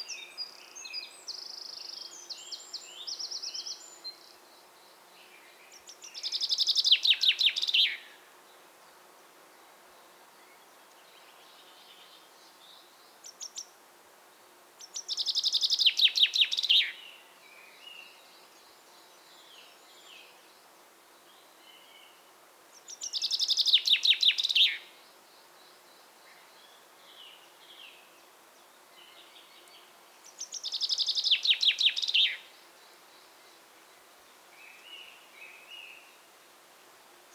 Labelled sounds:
Common Chaffinch (Fringilla coelebs)
- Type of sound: song